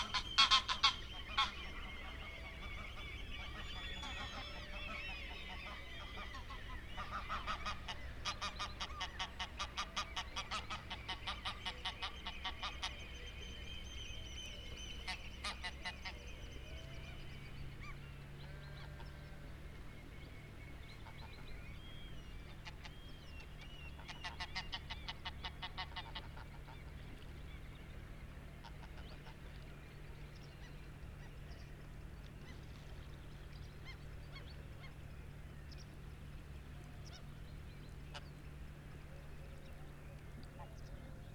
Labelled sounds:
Greylag Goose (Anser anser)